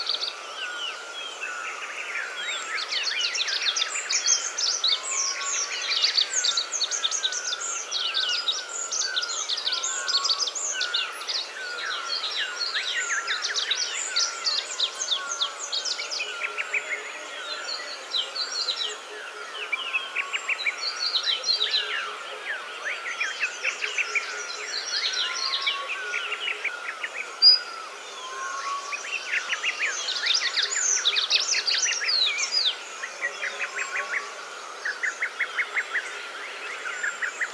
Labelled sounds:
Olive-backed Pipit (Anthus hodgsoni)
- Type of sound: song